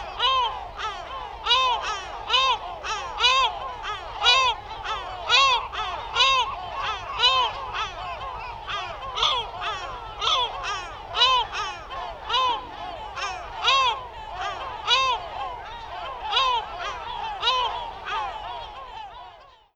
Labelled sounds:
Yellow-legged Gull (Larus michahellis)
- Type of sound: alarm call